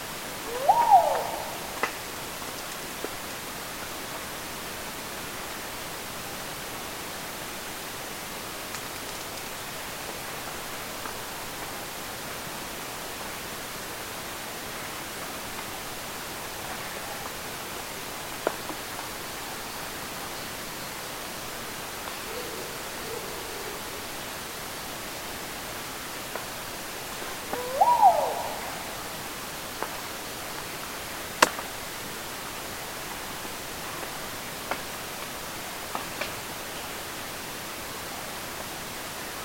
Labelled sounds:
African Wood Owl (Strix woodfordii)
- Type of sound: call